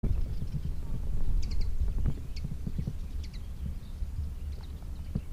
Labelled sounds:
Common Linnet (Linaria cannabina)
- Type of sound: flight call
- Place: lora del río, sevilla, andalucía, Spain
- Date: 2014-03-15
- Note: Only a bird fly over me. Mediterranean mixed forest with Pinus Pinea, Olea Europaea and Quercus Spp, with much bush of Mirtus Comunis, Cistus Spp and another species. Un sólo pájaro me sobrevuela. Bosque mediterráneo de pinos, olivos y encinas con abundante matorral de mirto, jara y otras especies